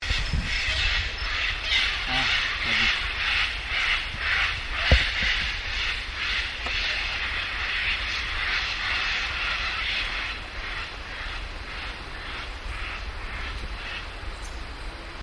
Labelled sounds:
Pesquet's Parrot (Psittrichas fulgidus)
- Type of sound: flight call
- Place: Mile 50, Freeport, Papua, Indonesia
- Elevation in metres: 650
- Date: 1997-02-07 06:42